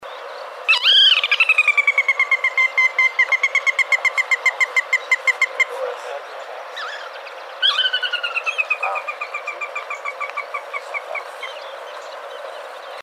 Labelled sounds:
Sora (Porzana carolina)
- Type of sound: long call
- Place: Hornsby's Bend Sewerage Plant, Austin, TX, United States
- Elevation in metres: 125
- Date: 2009-04-28 12:30
- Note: Response to playback from an unseen bird in grassy edge to settling ponds